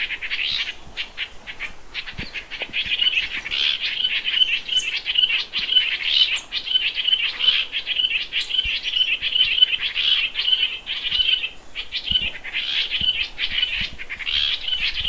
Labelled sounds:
Cape Batis (Batis capensis)